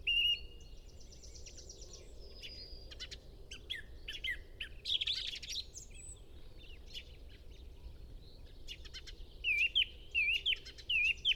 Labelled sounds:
Song Thrush (Turdus philomelos)
- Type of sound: song